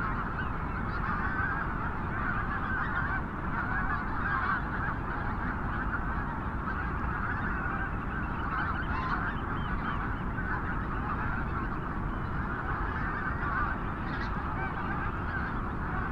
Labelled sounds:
Pink-footed Goose (Anser brachyrhynchus)